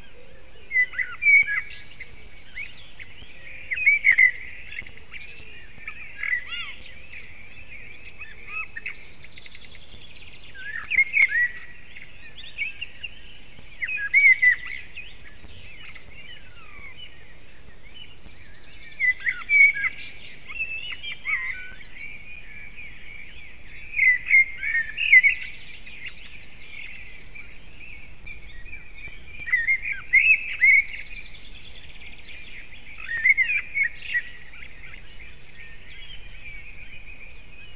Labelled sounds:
Common Blackbird (Turdus merula)